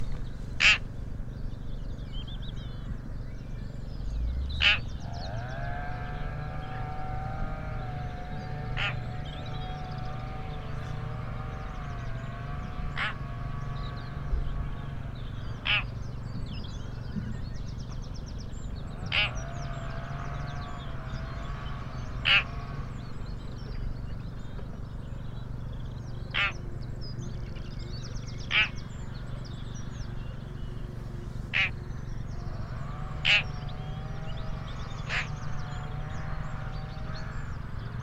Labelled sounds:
Eurasian Magpie (Pica pica)
- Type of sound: call
- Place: Gorey, Wexford, County Wexford, Ireland
- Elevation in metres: 50
- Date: 2022-03-24 10:00